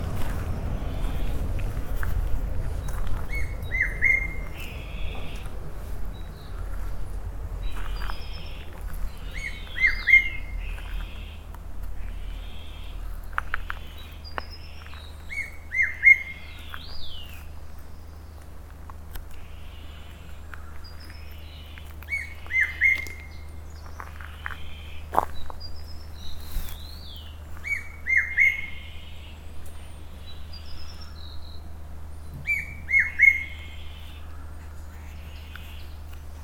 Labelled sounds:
Dark Hawk-Cuckoo (Hierococcyx bocki)
- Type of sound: song
- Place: Timpohan Gate Mt Kinabalu, Malaysia
- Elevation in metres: 1866
- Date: 2019-04-01 06:30